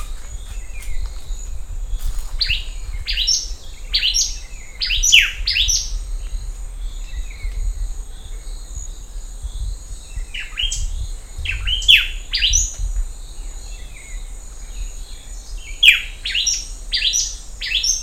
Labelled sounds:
Riverside Wren (Cantorchilus semibadius)
- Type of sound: song